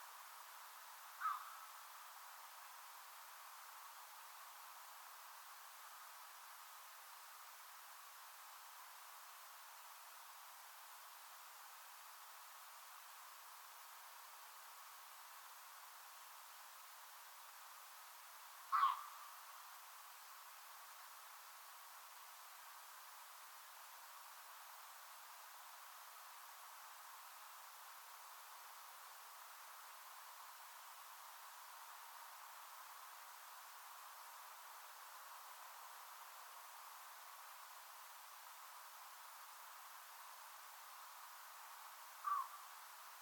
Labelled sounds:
Eurasian Bittern (Botaurus stellaris)
- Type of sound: flight call
- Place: Bremerhaven, Bremen, Germany
- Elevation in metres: 10
- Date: 2019-05-08 01:00